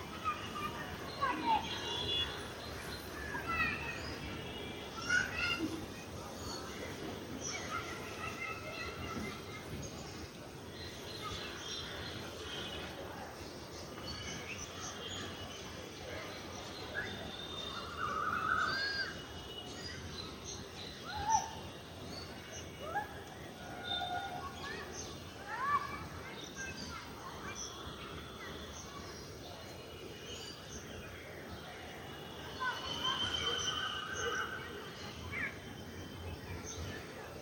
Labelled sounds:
Rufous Woodpecker (Micropternus brachyurus)
- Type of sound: call